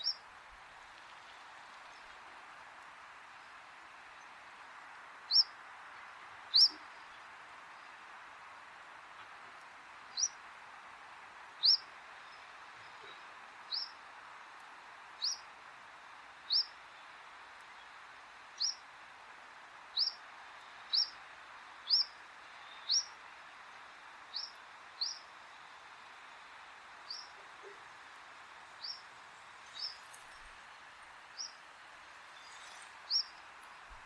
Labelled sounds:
Common Chiffchaff (Phylloscopus collybita)
- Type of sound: call